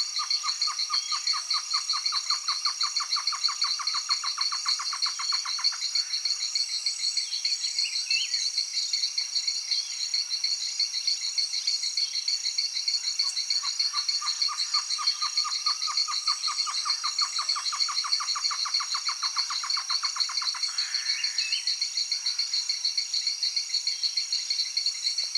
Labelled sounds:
Great Antshrike (Taraba major)
- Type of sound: song